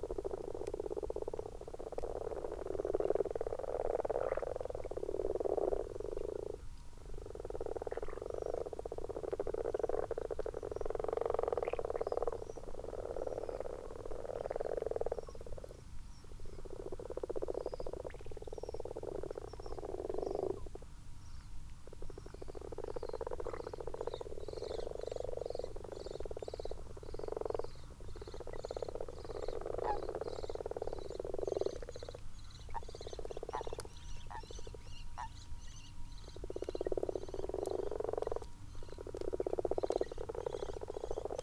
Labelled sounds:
Common Frog (Rana temporaria)
- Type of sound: advertisement call